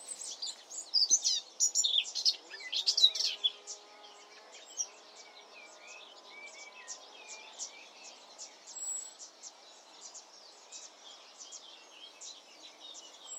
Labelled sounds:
Eurasian Blackcap (Sylvia atricapilla)
- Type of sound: song